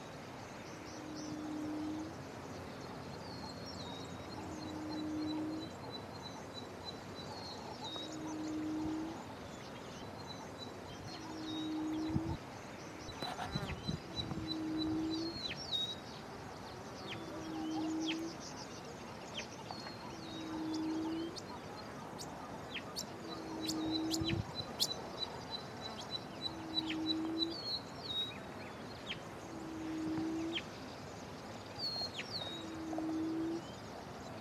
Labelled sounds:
Common Buttonquail (Turnix sylvaticus)
- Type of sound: call
- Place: Bedford, Amatole, Eastern Cape, South Africa
- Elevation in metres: 700
- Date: 2018-03-10 07:00
- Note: Bird first heard in long thick grass and then seen later in shorter grass. There is an irruption of these Common Buttonquail in the area this summer. They are well out of their usual range